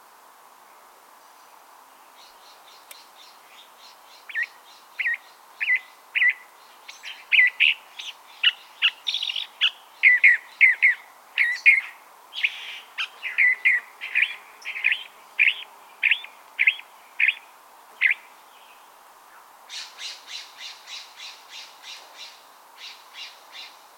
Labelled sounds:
California Thrasher (Toxostoma redivivum)
- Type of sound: song